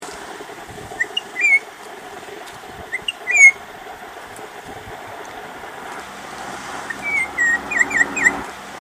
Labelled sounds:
Venezuelan Troupial (Icterus icterus)
- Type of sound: song
- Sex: male
- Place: Aruba, Netherlands Antilles, Netherlands
- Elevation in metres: 0
- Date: 2012-11-14 09:00